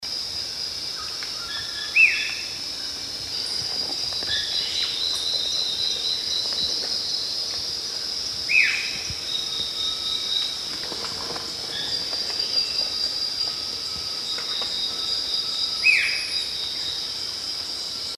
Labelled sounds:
Brownish Twistwing (Cnipodectes subbrunneus)
- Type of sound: call
- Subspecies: minor
- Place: Napo: Napo Galeras, Ecuador
- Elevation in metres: 1175
- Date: 2005-03-31 18:30